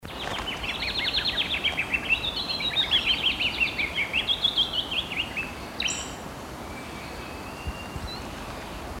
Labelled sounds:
Black-throated Honeyeater (Caligavis subfrenata)
- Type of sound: song
- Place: Baily bridge, below Tari Gap, Southern Highlands, Papua New Guinea
- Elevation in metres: 2460
- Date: 2006-12-25 18:30
- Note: Tape ref. B 498-501